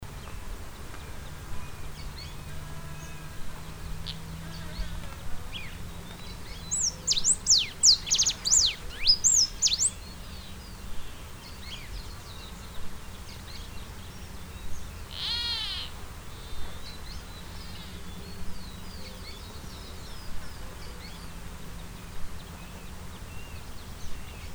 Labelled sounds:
Sooty-fronted Spinetail (Synallaxis frontalis)
- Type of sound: song
- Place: Reserva Pedro Luro, Toay, La Pampa, Argentina
- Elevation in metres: 120
- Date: 2011-11-13 09:55
- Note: As document